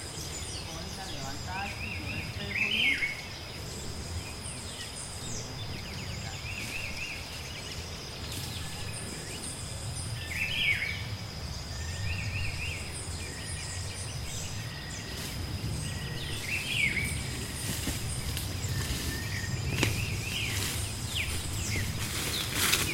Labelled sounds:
Yellow-browed Shrike-Vireo (Vireolanius eximius)
- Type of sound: song